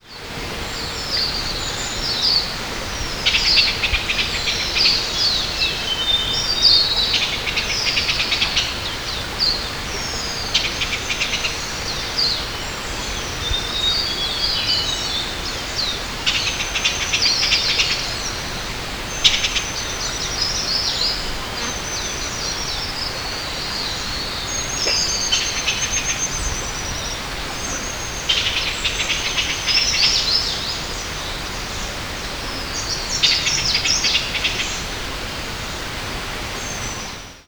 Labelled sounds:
Bay Woodpecker (Blythipicus pyrrhotis)
- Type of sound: call
- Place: Doi Inthanon National Park, Km 34.5 Trail, Thailand
- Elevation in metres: 1600
- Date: 1991-03-21